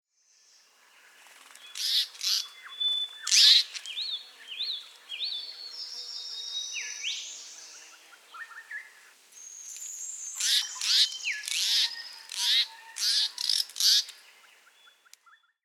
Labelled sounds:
Satin Flycatcher (Myiagra cyanoleuca)
- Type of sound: call, song
- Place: Lune River, Huon Valley Council, Tasmania, Australia
- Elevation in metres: 50
- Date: 2019-11-17 08:30